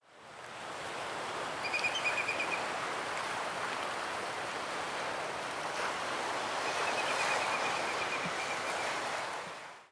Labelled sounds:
Eurasian Whimbrel (Numenius phaeopus)
- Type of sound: flight call
- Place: La Oliva, Las Palmas, Canarias, Spain
- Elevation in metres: 0
- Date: 2016-04-19 16:00